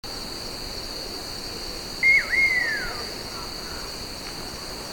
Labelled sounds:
Great Eared Nightjar (Lyncornis macrotis)
- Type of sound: song
- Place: Khao Yai National Park, Thailand
- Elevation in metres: 750
- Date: 1983-03-07 18:40
- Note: One flying over forest clearing at park HQ